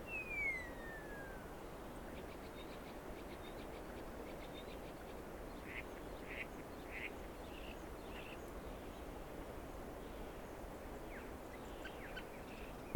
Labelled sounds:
Common Starling (Sturnus vulgaris)